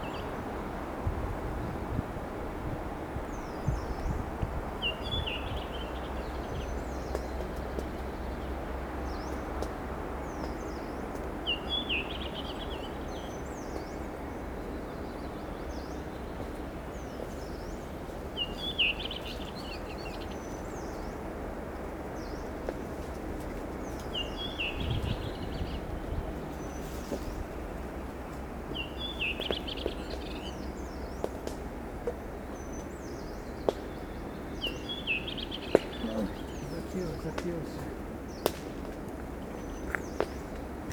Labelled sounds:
Redwing (Turdus iliacus)
- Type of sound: song